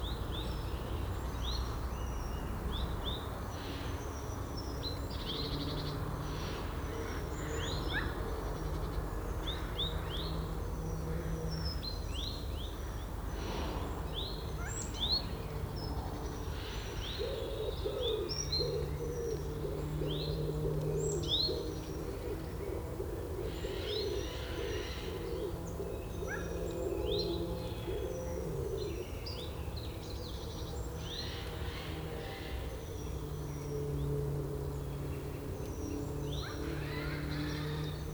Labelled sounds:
Lady Amherst's Pheasant (Chrysolophus amherstiae)
- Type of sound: call